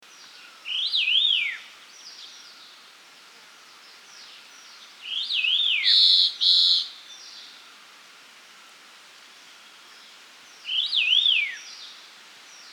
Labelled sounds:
Scaly Laughingthrush (Trochalopteron subunicolor)
- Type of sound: song
- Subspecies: subunicolor
- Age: adult
- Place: Sengor, Lhuntse, Bhutan
- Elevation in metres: 2500
- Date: 2023-04-25 10:30
- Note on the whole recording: Equaliser applied to reduce low level noise. Minor editing in Spectral Layers to remove low level frequency transients